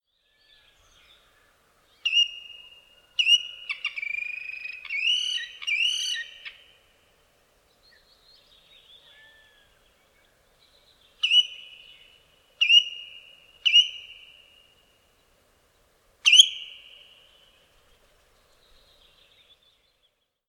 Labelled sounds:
Spotted Redshank (Tringa erythropus)
- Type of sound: call, song
- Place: Malå Municipality, Västerbottens län, Sweden
- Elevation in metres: 380
- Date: 2020-05-25 07:00